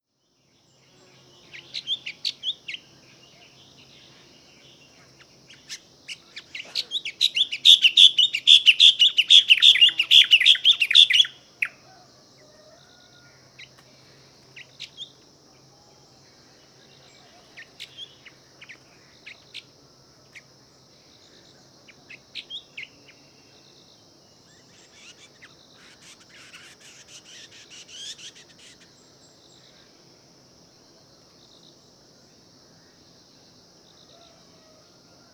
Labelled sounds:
Bronzed Drongo (Dicrurus aeneus)
- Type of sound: song
- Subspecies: aeneus
- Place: Back to Nature Eco Resort - Pokhara, Kaski, Gandaki Province, Nepal
- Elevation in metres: 1030
- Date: 2023-11-01 07:00
- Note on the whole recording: At 3 metres and 10 metres... two cuts stitched together